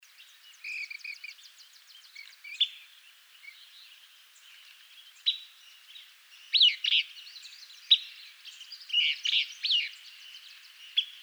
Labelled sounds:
Alder Flycatcher (Empidonax alnorum)
- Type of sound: call
- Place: Luyben Mainline Access Road, Liard Highway, British Columbia, Canada
- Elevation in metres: 600
- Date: 2014-06-16 06:48
- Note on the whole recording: interactions of several, at times involving adjacent pairs and also within a pair; mic mostly on one pair but also switched over the others; some rather elaenia like interactions, the little trill, piping interactions, regular pip calls; most of the louder good stuff in the first 4 minutes, some interesting vocalizations after 5 minutes, but quiet